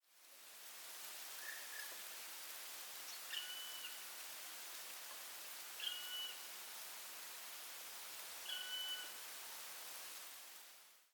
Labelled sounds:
Black Woodpecker (Dryocopus martius)
- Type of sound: call, flight call
- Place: Genova, Città Metropolitana di Genova, Liguria, Italy
- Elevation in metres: 440
- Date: 2020-12-07 14:54